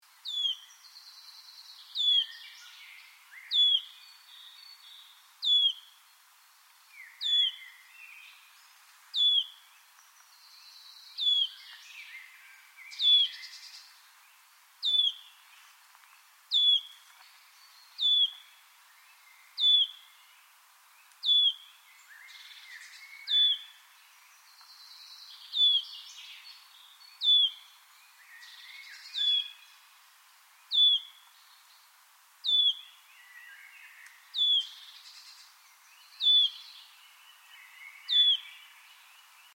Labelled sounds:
Wood Warbler (Phylloscopus sibilatrix)
- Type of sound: call
- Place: Hässleholm, Skåne County, Sweden
- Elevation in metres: 110
- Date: 2014-05-07 19:00